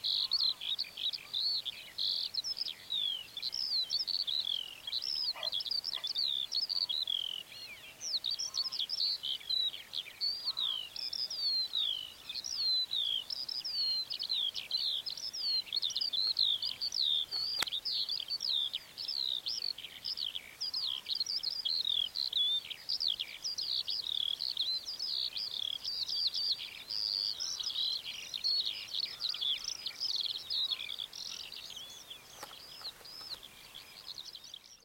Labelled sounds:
Eurasian Skylark (Alauda arvensis)
- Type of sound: song